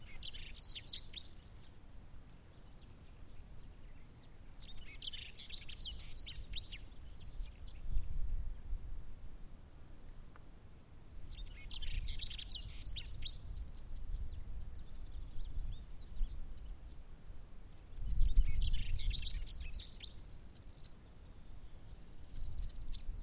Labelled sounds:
Lark-like Bunting (Emberiza impetuani)
- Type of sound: song
- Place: Augrabies Falls National Park, Northern Cape, South Africa
- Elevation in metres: 550
- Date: 2014-08-22 07:00